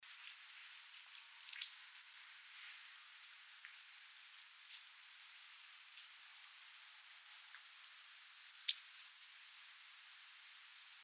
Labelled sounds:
Cetti's Warbler (Cettia cetti)
- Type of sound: call
- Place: El Montsià (near Amposta), Tarragona, Cataluña, Spain
- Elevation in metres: 0
- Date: 2016-12-28 12:10